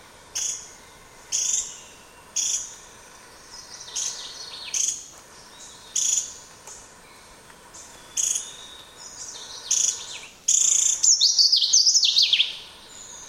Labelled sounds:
Slaty-bellied Tesia (Tesia olivea)
- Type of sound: call, song
- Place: Chom Thong, Chiang Mai, Thailand
- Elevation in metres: 1600
- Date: 2013-11-27 12:00